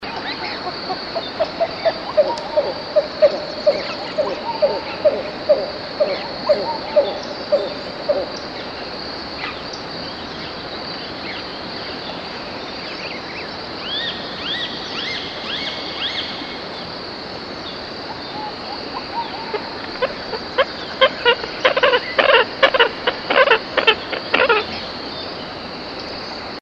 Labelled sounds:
American Coot (Fulica americana)
- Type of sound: call
- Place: Parque Nacional Yacambú, Lara, Venezuela
- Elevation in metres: 1450
- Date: 2006-08-05 08:30
- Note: Calls from two birds chasing each other